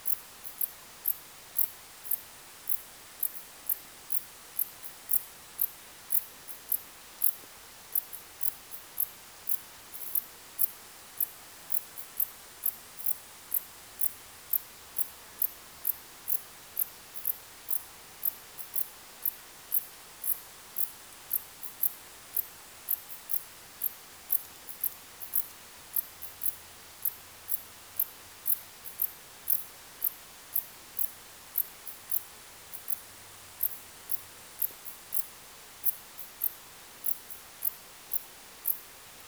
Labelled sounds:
Dark Bush-cricket (Pholidoptera griseoaptera)